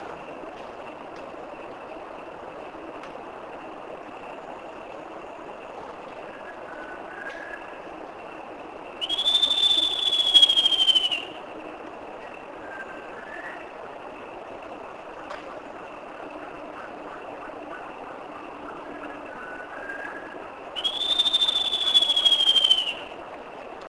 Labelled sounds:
Slaty-crowned Antpitta (Grallaricula nana)
- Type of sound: song
- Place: La Mucuy, Sierra Nevada NP, Merida, Venezuela
- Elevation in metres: 2100